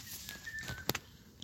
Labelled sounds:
Eurasian Golden Oriole (Oriolus oriolus)
- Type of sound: song
- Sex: male
- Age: adult
- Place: Płaza Dolna II. (near Płaza), Powiat chrzanowski, Małopolskie, Poland
- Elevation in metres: 360
- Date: 2021-05-23 11:59